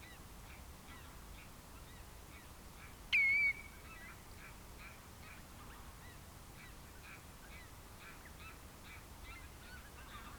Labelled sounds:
Common Redshank (Tringa totanus)
- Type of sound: call